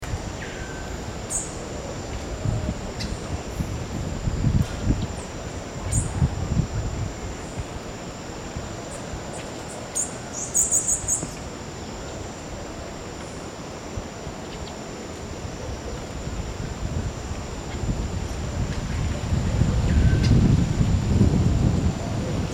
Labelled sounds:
Flame-crested Tanager (Loriotus cristatus)
- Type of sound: call
- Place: MUSA, Manaus, Amazonas, Brazil
- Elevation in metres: 120
- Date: 2018-07-11 08:00